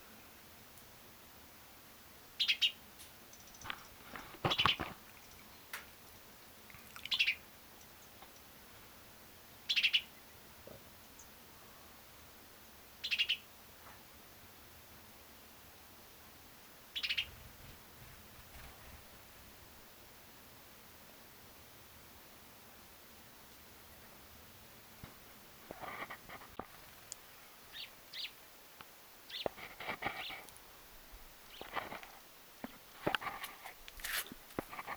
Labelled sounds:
Southern Grey-headed Sparrow (Passer diffusus)
- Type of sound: call